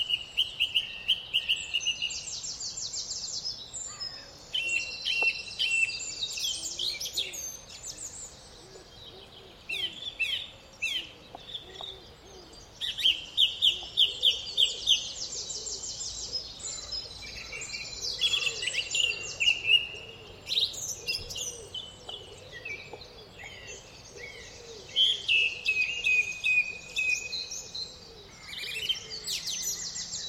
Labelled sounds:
Song Thrush (Turdus philomelos)
- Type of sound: song